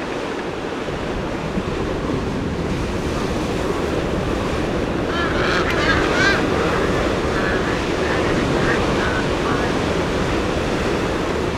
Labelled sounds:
Cape Cormorant (Phalacrocorax capensis)
- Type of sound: call